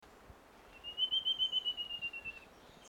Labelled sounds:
Slaty-crowned Antpitta (Grallaricula nana)
- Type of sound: song
- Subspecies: occidentalis
- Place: Guacamayos Ridge, Napo, Ecuador
- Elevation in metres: 2200
- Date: 2006-11-15